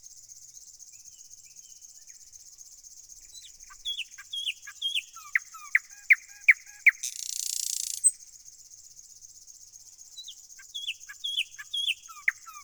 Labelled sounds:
Thrush Nightingale (Luscinia luscinia)
- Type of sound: song
- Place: Oznobishino, Selivanovsky District, Vladimirskaya oblast', Russian Federation
- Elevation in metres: 123
- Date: 2020-05-20 21:00
- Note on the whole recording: • normalized only • longer recording available (with different individuals singing in the area) • the cut is the loudest part of the 20 m recording, the phone was put on tree purposely in 8-10 m distance from the bush where the loudest individual was singing